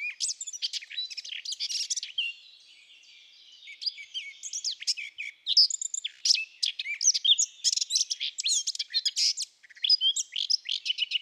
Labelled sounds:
Eurasian Blackcap (Sylvia atricapilla)